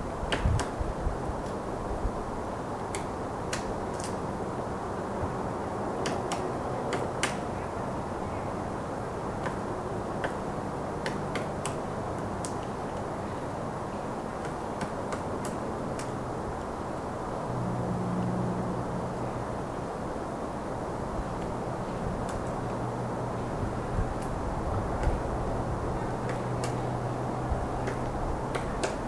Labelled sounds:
Black Woodpecker (Dryocopus martius)
- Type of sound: call